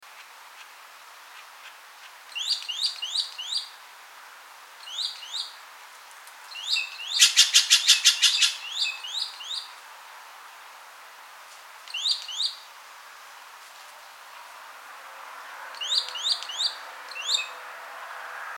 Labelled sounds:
Steller's Jay (Cyanocitta stelleri)
- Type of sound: call
- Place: McClellan Ranch Preserve, Santa Clara, California, United States
- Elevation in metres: 100
- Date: 2012-09-15 07:13